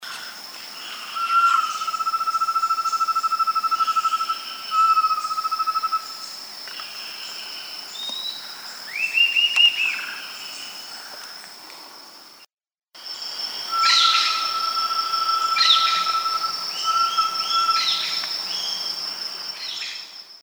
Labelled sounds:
East Brazilian Pygmy Owl (Glaucidium minutissimum)
- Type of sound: call
- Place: Reserva Biológica de Sooretama, ES, Brazil
- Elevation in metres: 60
- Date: 1999-04-27 07:10